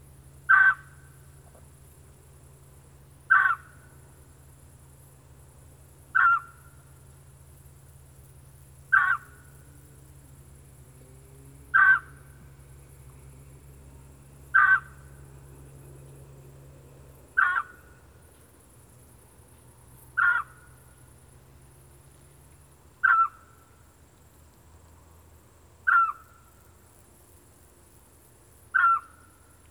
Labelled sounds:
Eurasian Scops Owl (Otus scops)